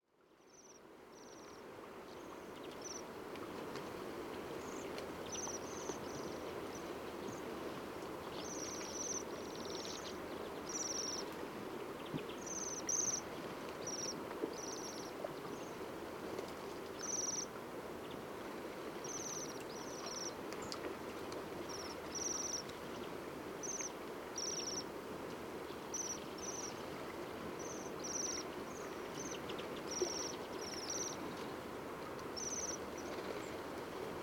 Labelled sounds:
Bohemian Waxwing (Bombycilla garrulus)
- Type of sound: call
- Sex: female, male
- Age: adult, juvenile
- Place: Landsort, Nynäshamn Municipality, Stockholms län, Sweden
- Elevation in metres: 10
- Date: 2023-11-12 11:00
- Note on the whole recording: Small group resting on migration, around 55 birds in this recording